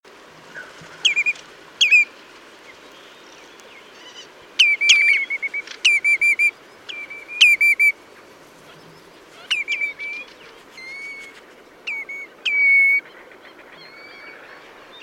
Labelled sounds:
Common Redshank (Tringa totanus)
- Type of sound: alarm call, call, flight call, song
- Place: Lierne, Trøndelag, Norway
- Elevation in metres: 340
- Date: 2020-05-21 23:20